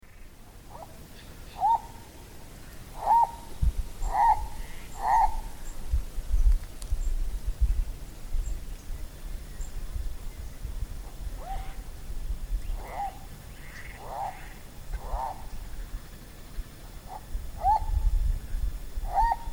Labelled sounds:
Schalow's Turaco (Tauraco schalowi)
- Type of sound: song
- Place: Chaminuka Lodge, Central Province, Zambia
- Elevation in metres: 1100
- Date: 2012-11-17 12:00
- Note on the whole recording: Two birds together; a third bird responding in the background. Same birds as XC113068 and XC113069